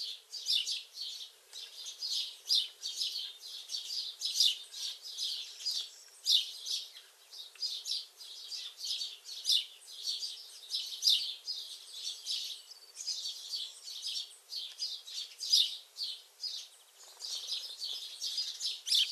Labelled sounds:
House Sparrow (Passer domesticus)